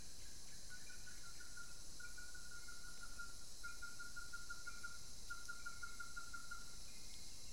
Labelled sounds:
Yellow-throated Tinkerbird (Pogoniulus subsulphureus)
- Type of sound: song
- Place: Lompole, Bandundu, Mai-Ndombe, Congo (Democratic Republic)
- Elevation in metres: 360
- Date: 2022-12-16